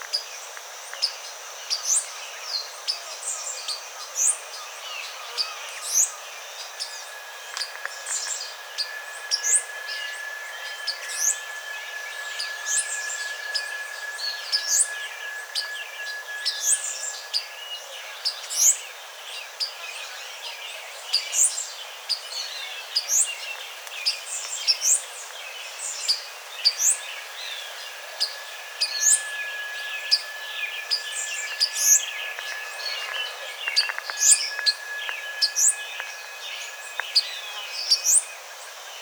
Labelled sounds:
Huallaga Tanager (Ramphocelus melanogaster)
- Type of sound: song